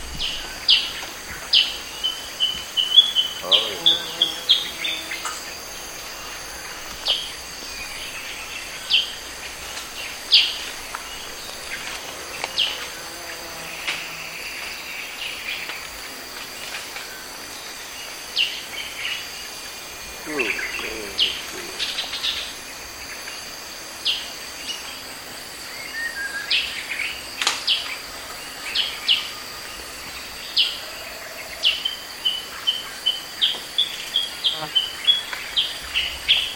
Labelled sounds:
Black-headed Bulbul (Brachypodius melanocephalos)
- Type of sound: song
- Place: Ulu Guar, Kuala Kangsar, Manong, Perak, Malaysia
- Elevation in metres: 550
- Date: 2013-08-31 10:00